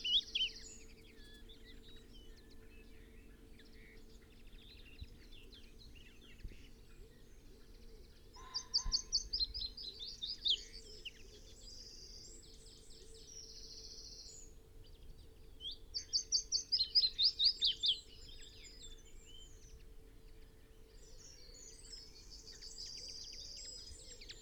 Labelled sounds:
Willow Warbler (Phylloscopus trochilus)